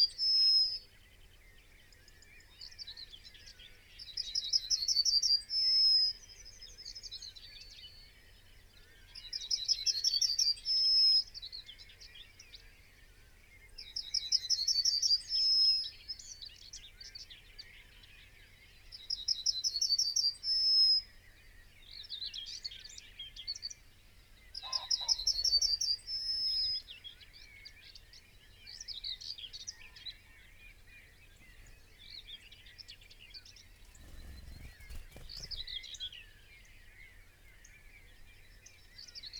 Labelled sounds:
Yellowhammer (Emberiza citrinella)
- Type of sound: song